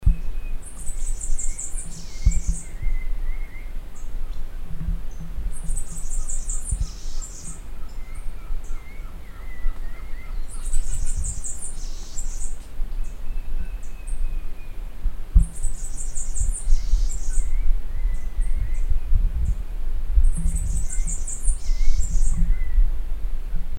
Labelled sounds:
Bananaquit (Coereba flaveola)
- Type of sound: song
- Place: APA Capivari Monos, São Paulo, SP, Brazil
- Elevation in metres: 700
- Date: 2010-09-20 12:00
- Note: FNJV 30211